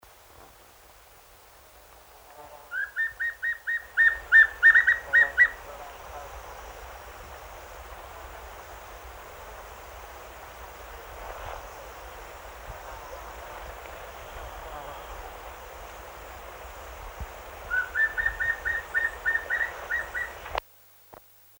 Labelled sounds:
Wing-barred Piprites (Piprites chloris)
- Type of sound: song
- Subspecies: antioquiae
- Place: Reserva La Serrana (Vereda La Serrana), Anori, Antioquia, Colombia
- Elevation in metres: 1800
- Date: 2000-06-05 16:00